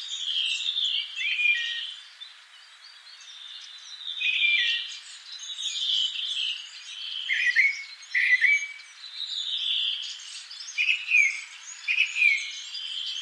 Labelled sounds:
Song Thrush (Turdus philomelos)
- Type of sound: song